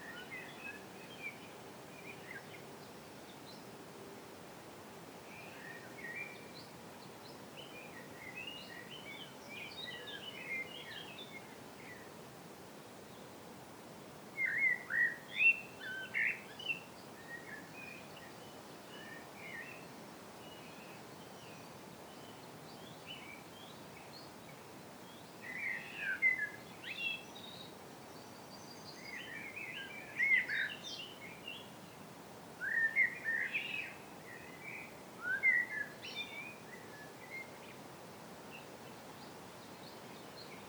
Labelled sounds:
Common Blackbird (Turdus merula)
- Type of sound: song